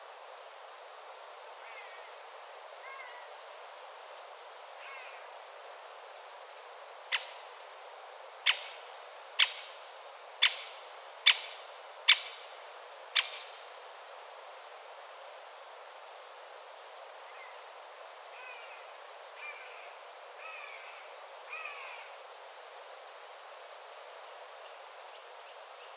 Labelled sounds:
Great Spotted Woodpecker (Dendrocopos major)
- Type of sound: call
- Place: Augsburg, Siebentischwald, Siebenbrunner Quellflur (north), Germany
- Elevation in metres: 500
- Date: 2014-08-30 08:00
- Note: in mixed forest - sound was for 2 hours trapped -- background: Buteo buteo..call of juvenile